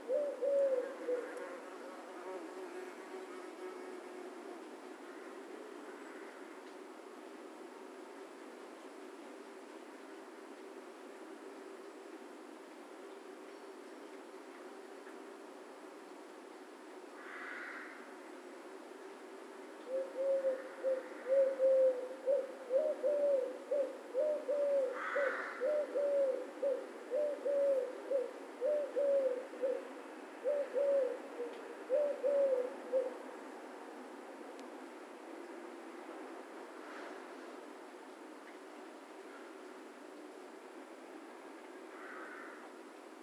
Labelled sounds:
Eurasian Collared Dove (Streptopelia decaocto)
- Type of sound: song